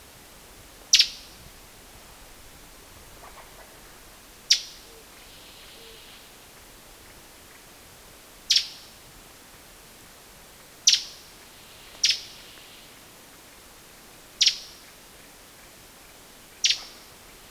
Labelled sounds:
Evergreen Forest Warbler (Bradypterus lopezi)
- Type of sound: call
- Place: Nyamigado camp (and day trips from here), Mafwemiro forest, Mpwapwa, Dodoma Region, Tanzania
- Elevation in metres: 1990
- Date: 2019-06-15 18:23